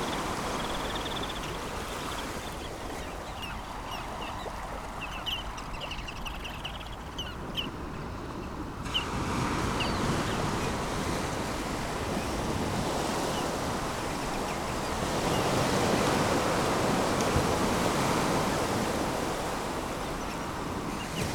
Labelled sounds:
Ruddy Turnstone (Arenaria interpres)
- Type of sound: call